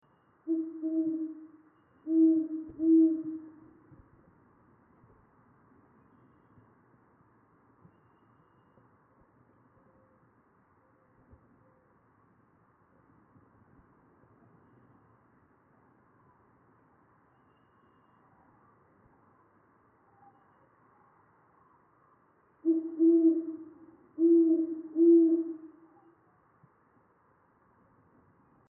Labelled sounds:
Great Horned Owl (Bubo virginianus)
- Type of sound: song
- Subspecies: pallescens
- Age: adult
- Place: Whitewater Draw WA, near McNeal, Cochise Co, Arizona, United States
- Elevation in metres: 1200
- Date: 2020-03-14 17:49
- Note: voice reverberating under a metal barn roof; one of a nesting pair, the one not on the nest